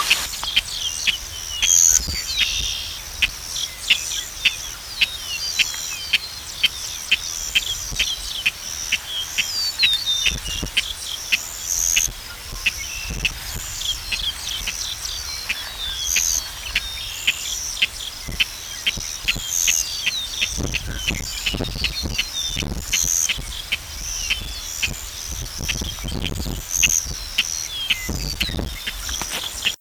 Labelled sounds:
King Rail (Rallus elegans)
- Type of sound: call
- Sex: male
- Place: 140th Ave./140th St. area, Quivira National Wildlife Refuge, Stafford County, Kansas, United States
- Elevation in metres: 550
- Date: 2017-06-03 18:00
- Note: Recorded with iPhone SE, amplification and high pass filter used in Audacity. Same bird as XC383633